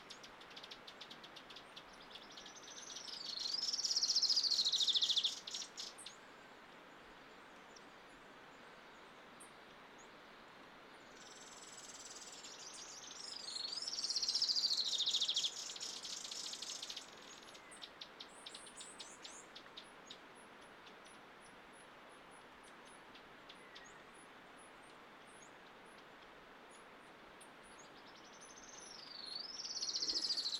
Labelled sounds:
Citrine Warbler (Myiothlypis luteoviridis)
- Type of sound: call, song
- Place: Corani Aqueduct Road, Cochabamba, Bolivia
- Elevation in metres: 2600
- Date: 2021-04-07 07:15